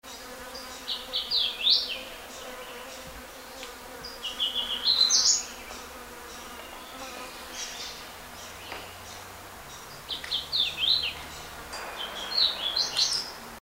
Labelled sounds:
Hooded Warbler (Setophaga citrina)
- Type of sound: song
- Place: Tikal National Park, entrance road, Peten, Guatemala
- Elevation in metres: 240
- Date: 2013-03-11 10:00
- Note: In thick understory about 10 meters in from the entrance road